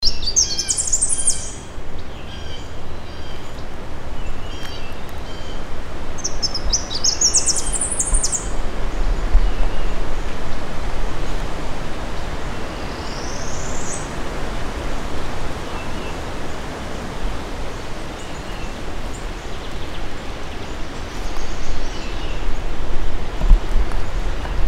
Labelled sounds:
Tennessee Warbler (Leiothlypis peregrina)
- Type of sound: song
- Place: Overland Park Arboretum & Botanical Gardens, Johnson County, Kansas, United States
- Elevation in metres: 300
- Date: 2017-05-16 09:08